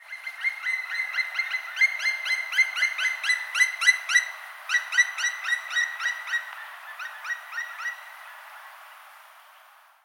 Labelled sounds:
Black Woodpecker (Dryocopus martius)
- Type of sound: call
- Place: Bodenseekreis (near Immenstaad am Bodensee), Tübingen, Baden-Württemberg, Germany
- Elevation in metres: 400
- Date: 2015-01-18 12:00